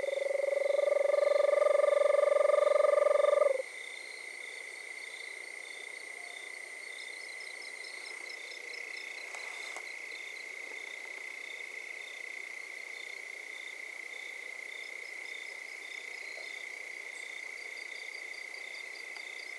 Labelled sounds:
Eastern Screech Owl (Megascops asio)
- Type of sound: song